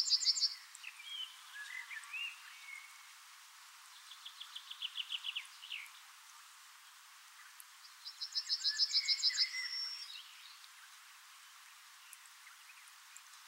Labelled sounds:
Yellowhammer (Emberiza citrinella)
- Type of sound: song